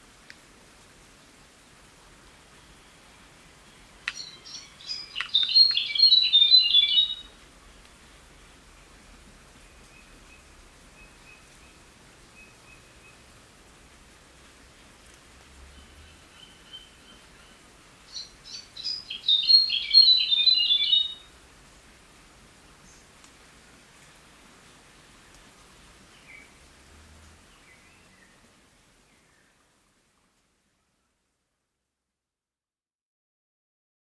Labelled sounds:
Dimorphic Fantail (Rhipidura brachyrhyncha)
- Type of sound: song